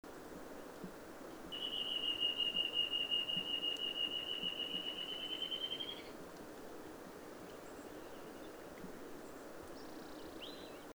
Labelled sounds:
Panao Antpitta (Grallaria oneilli)
- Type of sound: song
- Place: Santa Barbara, Sector San Martin, PN Yanachaga-Chemillen, Pasco, Peru
- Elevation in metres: 3500
- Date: 2010-08-19 6:50